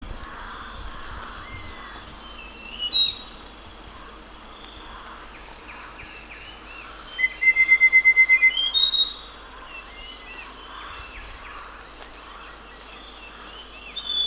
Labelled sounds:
Yellow-bellied Warbler (Abroscopus superciliaris)
- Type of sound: call
- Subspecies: sakaiorum
- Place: Malaysia Banding Dam area, logging road, Perak, Malaysia
- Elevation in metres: 320
- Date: 2010-08-31 09:00